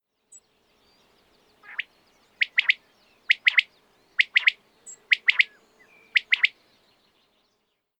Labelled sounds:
Common Quail (Coturnix coturnix)
- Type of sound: song
- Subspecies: confisa
- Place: Furnas, S.Miguel, Açores, Portugal
- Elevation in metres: 280
- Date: 2015-07-03 15:00